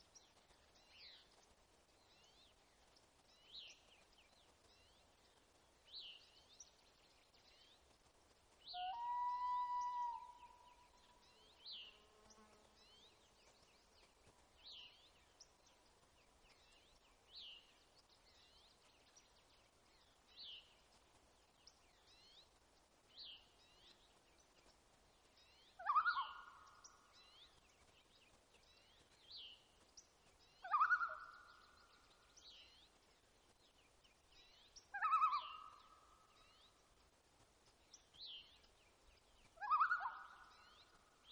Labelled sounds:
Common Loon (Gavia immer)
- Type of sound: call